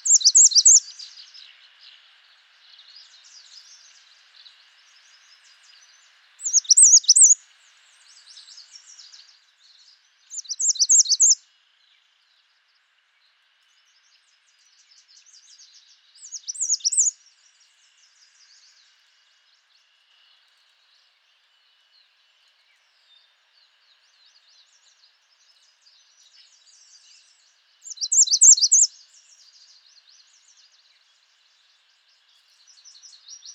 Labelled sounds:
American Redstart (Setophaga ruticilla)
- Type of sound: song